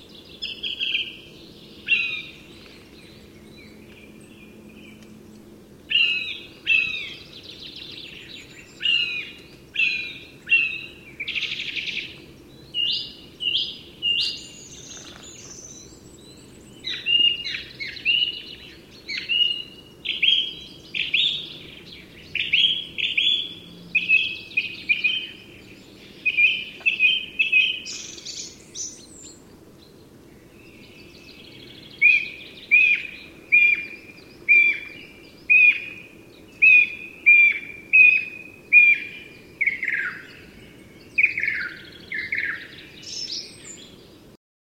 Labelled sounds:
Song Thrush (Turdus philomelos)
- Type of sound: song